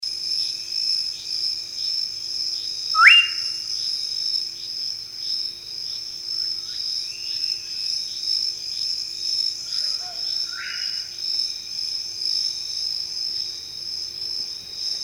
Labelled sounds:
Pale-browed Tinamou (Crypturellus transfasciatus)
- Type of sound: song
- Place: El Oro: El Cubo, Arenillas Ecological Reserve, Ecuador
- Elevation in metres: 30
- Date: 2002-08-03 18:20